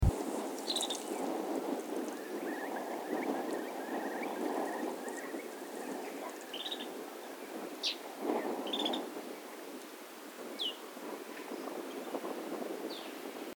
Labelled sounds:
Snow Bunting (Plectrophenax nivalis)
- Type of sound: call
- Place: Shetland, United Kingdom
- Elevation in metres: 40
- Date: 2010-04-29